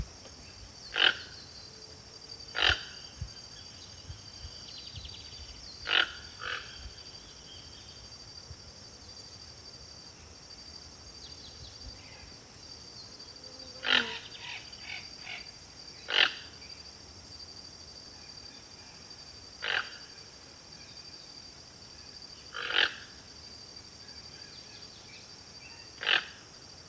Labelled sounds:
Toco Toucan (Ramphastos toco)
- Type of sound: call
- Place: Teresópolis, Rio de Janeiro, Brazil
- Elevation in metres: 800
- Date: 2023-01-29 08:45